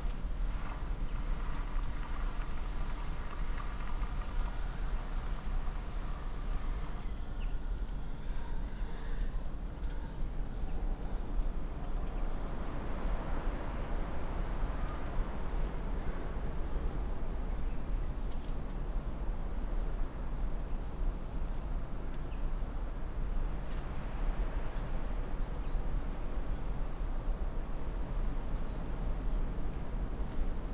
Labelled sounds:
Long-tailed Tit (Aegithalos caudatus)
- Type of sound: call